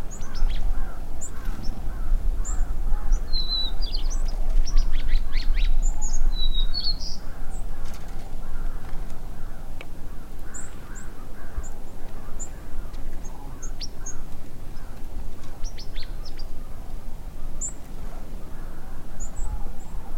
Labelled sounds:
White-crowned Sparrow (Zonotrichia leucophrys)